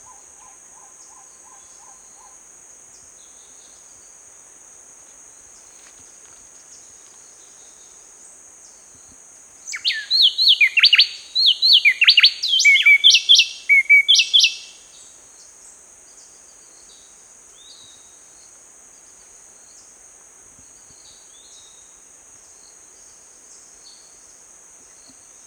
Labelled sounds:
Bay Wren (Cantorchilus nigricapillus)
- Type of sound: duet, song
- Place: Piji Basal, Darién Province, Panama
- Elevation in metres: 30
- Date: 2022-03-01 16:11